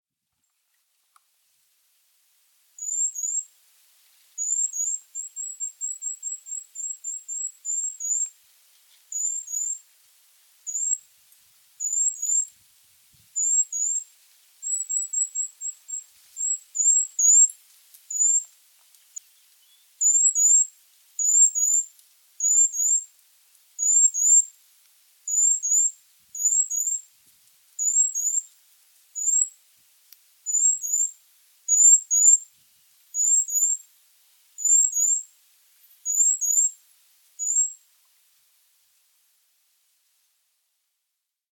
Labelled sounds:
Tufted Titmouse (Baeolophus bicolor)
- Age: adult
- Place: Skidaway Island, Chatham County, GA USA, United States
- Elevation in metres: 0
- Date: 2021-02-26 13:30
- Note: Very unusual call notes. Five people reviewed, 3 agreed Tufted Titmouse, one went along with the call. This call could not be found by me in either Macauley or XC. Heard from cedar trees on a trail leading to a salt marsh